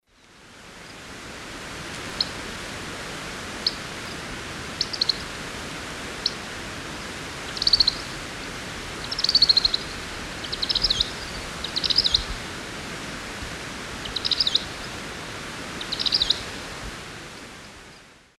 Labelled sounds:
Snowy-throated Kingbird (Tyrannus niveigularis)
- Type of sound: dawn song
- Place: Guayas: Hda Molinos de Casa Viejas, Ecuador
- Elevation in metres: 300
- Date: 1998-11-12 05:45